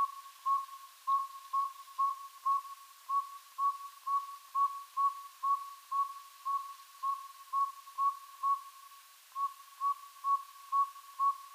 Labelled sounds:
Northern Saw-whet Owl (Aegolius acadicus)